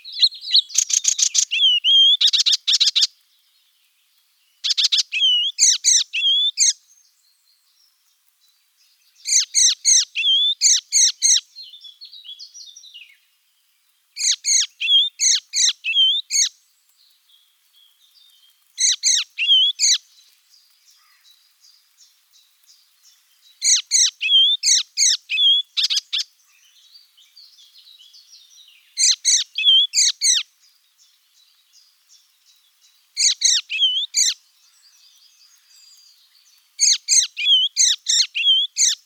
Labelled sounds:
Icterine Warbler (Hippolais icterina)
- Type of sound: song